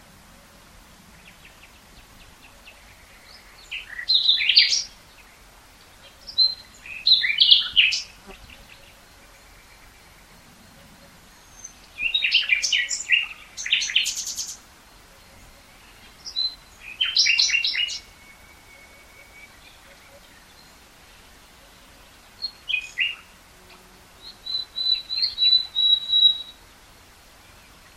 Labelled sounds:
Common Nightingale (Luscinia megarhynchos)
- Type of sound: song